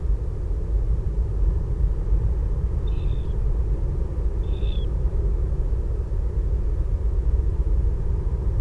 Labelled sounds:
Water Rail (Rallus aquaticus)
- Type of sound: nocturnal flight call
- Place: Devesa de L'Albufera, Valencia, Spain
- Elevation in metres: 0
- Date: 2022-04-01 03:30